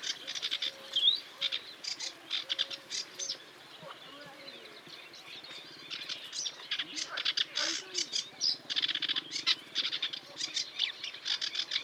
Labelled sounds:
Eurasian Reed Warbler (Acrocephalus scirpaceus)
- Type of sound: song